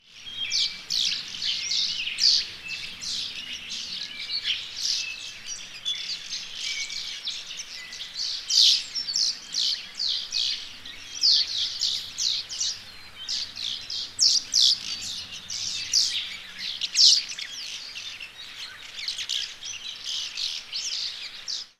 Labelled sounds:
Fairy Martin (Petrochelidon ariel)
- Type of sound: flight call
- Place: Genowlan Rd, Glen Alice, New South Wales, Australia
- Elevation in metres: 320
- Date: 2015-10-15 09:00